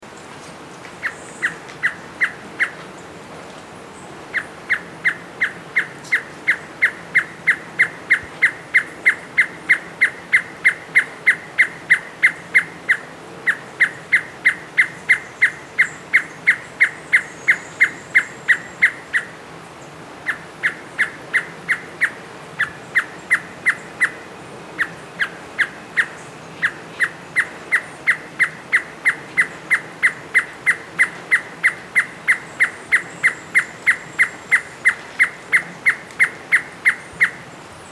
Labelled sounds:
Blackish Tapaculo (Scytalopus latrans)
- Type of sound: song
- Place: Reserva Rio Blanco, Aguas de Manizales, Manizales, Colombia
- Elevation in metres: 2600
- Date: 2014-04-09 14:00